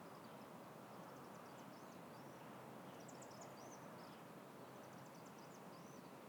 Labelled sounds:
Vaux's Swift (Chaetura vauxi)
- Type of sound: song
- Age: juvenile
- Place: Arcata, Humboldt County, California, United States
- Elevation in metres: 10
- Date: 2015-07-26 07:59